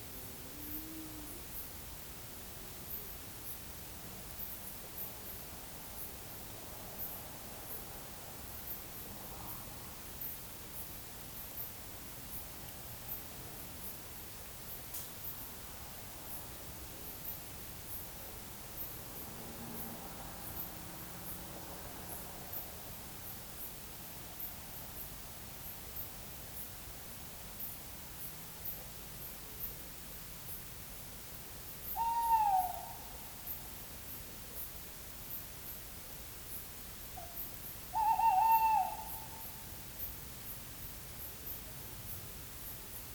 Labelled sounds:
Tawny Owl (Strix aluco)
- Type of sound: song